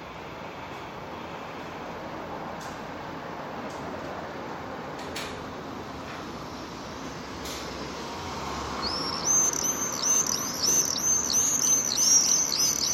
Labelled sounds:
Common Swift (Apus apus)
- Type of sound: duet